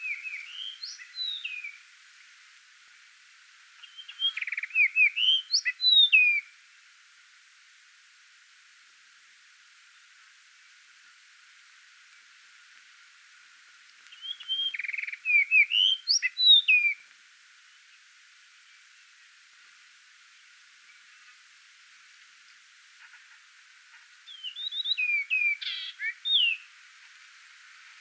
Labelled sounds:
Mountain Yellow Warbler (Iduna similis)
- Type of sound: song
- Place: Aberdare National Park Mutubio Gate, Nyeri County, Kenya
- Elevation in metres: 3200
- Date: 2022-04-11 12:00
- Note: singing alongside an (most probably Abyssinian) ground thrush, see discussion